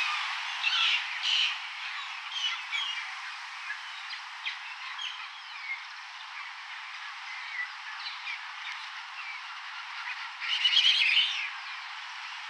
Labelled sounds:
Red-legged Cormorant (Poikilocarbo gaimardi)